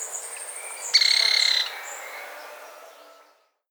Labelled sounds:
Mouse-colored Tyrannulet (Phaeomyias murina)
- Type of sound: call
- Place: Mana Dulce, Cundinamarca, Colombia
- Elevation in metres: 380
- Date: 2020-03-25 07:30
- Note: same ind. as XC538738